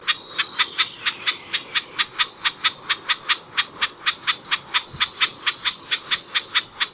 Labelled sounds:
Garden Warbler (Sylvia borin)
- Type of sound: alarm call
- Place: Hämeenlahti, Jyväskylä, Central Finland, Finland
- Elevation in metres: 80
- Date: 2011-07-09 07:00